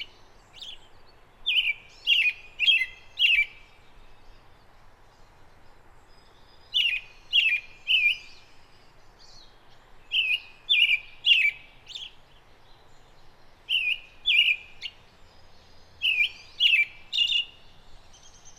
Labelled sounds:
American Robin (Turdus migratorius)
- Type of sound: song